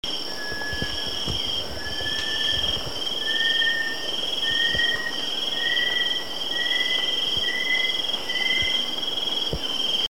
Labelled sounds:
Little Tinamou (Crypturellus soui)
- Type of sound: song
- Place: near Alto Dorado, Rio San Francisco drainage, Cajamarca, Peru